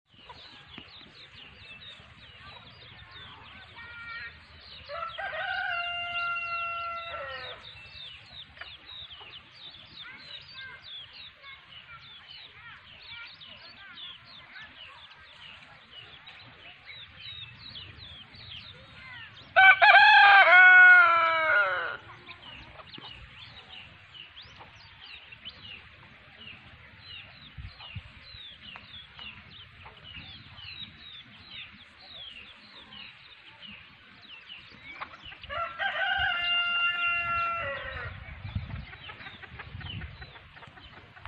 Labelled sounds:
Pale White-eye (Zosterops flavilateralis)
- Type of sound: song
- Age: adult
- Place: Mandegee farm, oloitoktok, Kenya
- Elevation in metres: 1500
- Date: 2020-10-04 16:54
- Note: some domestic hens interfering with recording